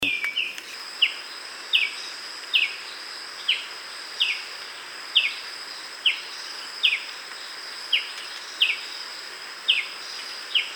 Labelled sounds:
Ruby-crowned Tanager (Tachyphonus coronatus)
- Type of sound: song
- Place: Ubatuba, SP. Fazenda Angelim, Brazil
- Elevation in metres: 30
- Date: 2004-10-25 06:09
- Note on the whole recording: secondary humid forest - male seen after playback